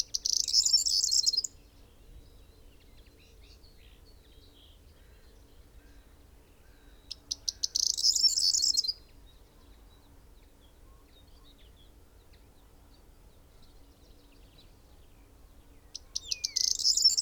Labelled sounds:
Corn Bunting (Emberiza calandra)
- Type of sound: song